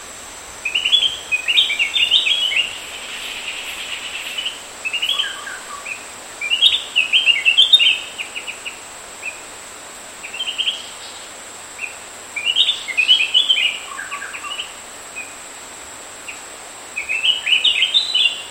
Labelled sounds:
Spectacled Bulbul (Ixodia erythropthalmos)
- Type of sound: song
- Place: Tabin Wildlife Preserve, Lahad Datu, Sabah, Malaysia
- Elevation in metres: 280
- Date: 2013-08-24 09:00